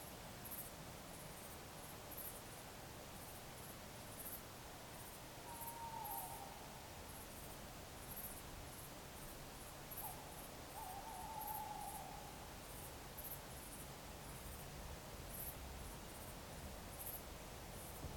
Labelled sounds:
Tawny Owl (Strix aluco)
- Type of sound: song
- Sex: male
- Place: Chamoux, Yonne, Bourgogne-Franche-Comté, France
- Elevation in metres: 200
- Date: 2020-09-04 03:33